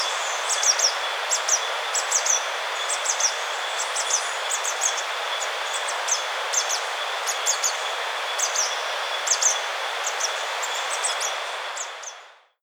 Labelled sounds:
Variegated Bristle Tyrant (Pogonotriccus poecilotis)
- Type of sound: call
- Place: Santuario de Flora y Fauna Otún-Quimbaya, Pereira, Risaralda, Colombia
- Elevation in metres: 1700
- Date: 2018-11-11 09:30
- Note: With a mixed flock, calls from one of about 5 Varigated Bristle-Tyrants moving with it